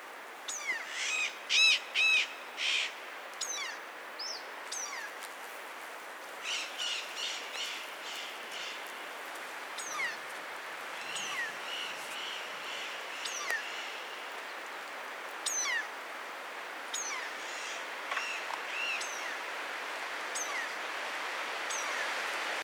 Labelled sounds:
Cream-backed Woodpecker (Campephilus leucopogon)